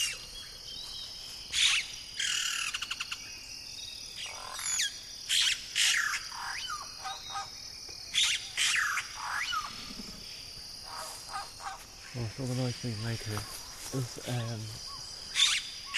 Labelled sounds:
Yellow-rumped Cacique (Cacicus cela)
- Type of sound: call